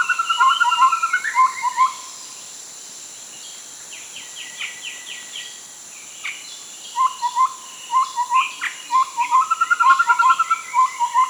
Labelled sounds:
Chestnut-rumped Babbler (Stachyris maculata)